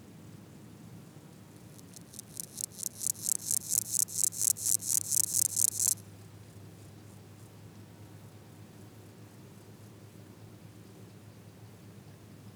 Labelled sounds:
Meadow Grasshopper (Pseudochorthippus parallelus)
- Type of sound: calling song